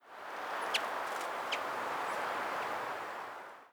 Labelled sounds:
Common Chaffinch (Fringilla coelebs)
- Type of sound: flight call
- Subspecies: maderensis
- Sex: male
- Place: Madeira, Madeira, Portugal
- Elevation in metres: 1400
- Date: 2016-05-02 08:35